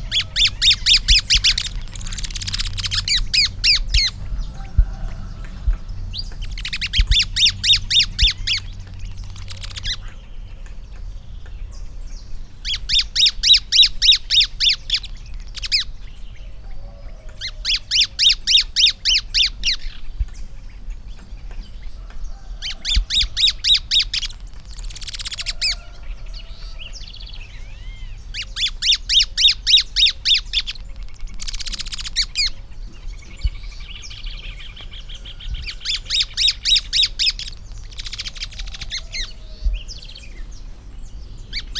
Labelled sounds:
Orange-eyed Thornbird (Phacellodomus erythrophthalmus)
- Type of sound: song